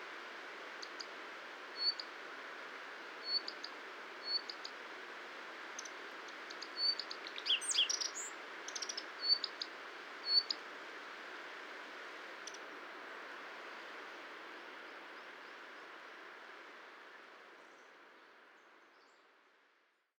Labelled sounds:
Common Redstart (Phoenicurus phoenicurus)